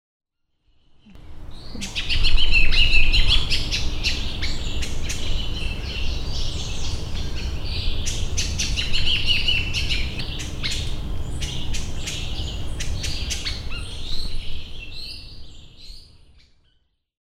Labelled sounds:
Red-crowned Ant Tanager (Habia rubica)
- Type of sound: call
- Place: APA Capivari Monos, São Paulo, SP, Brazil
- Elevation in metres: 700
- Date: 2010-07-29 07:30